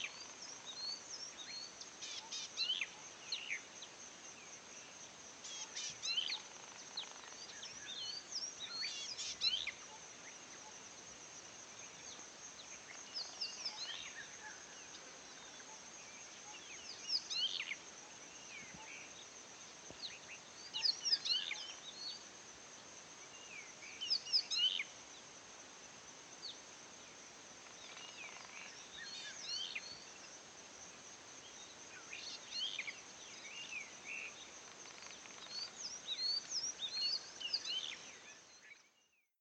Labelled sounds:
Rattling Cisticola (Cisticola chiniana)
- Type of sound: song